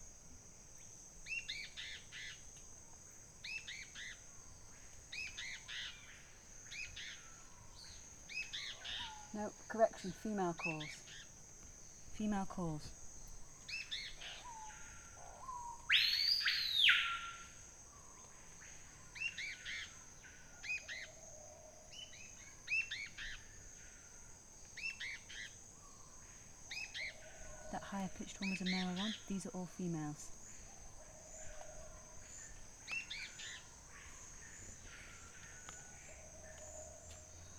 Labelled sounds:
Yellow-browed Antbird (Hypocnemis hypoxantha)
- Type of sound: quiet calls